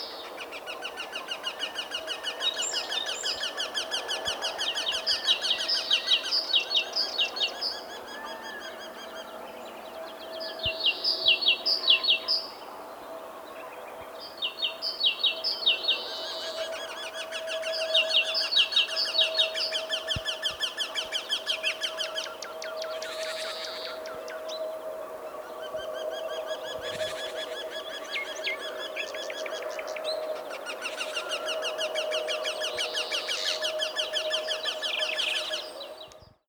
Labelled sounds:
Eurasian Wryneck (Jynx torquilla)
- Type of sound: song
- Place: Son Real (Mallorca), Spain
- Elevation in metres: 10
- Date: 2018-04-13 09:30